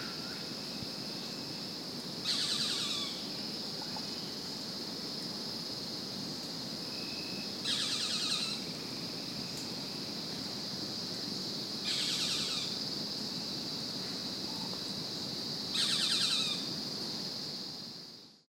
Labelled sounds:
Boat-billed Flycatcher (Megarynchus pitangua)
- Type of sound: song